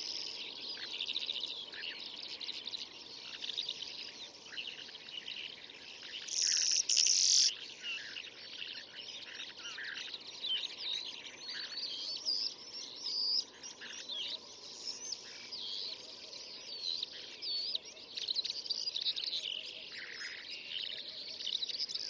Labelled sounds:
Calandra Lark (Melanocorypha calandra)